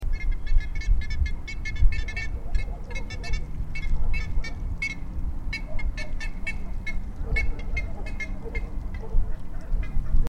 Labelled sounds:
Black-faced Ibis (Theristicus melanopis)
- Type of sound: flight call
- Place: Rio Gallegos, Ger Aike, Santa Cruz Province, Argentina
- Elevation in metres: 10